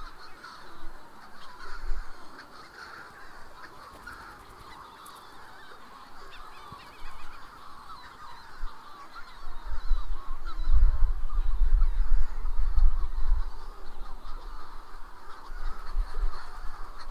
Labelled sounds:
Manx Shearwater (Puffinus puffinus)